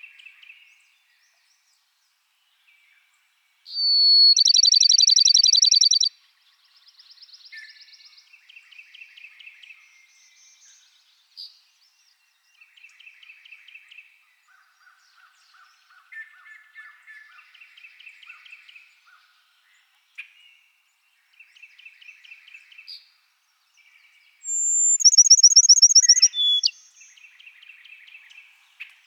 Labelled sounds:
Bachman's Sparrow (Peucaea aestivalis)
- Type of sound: song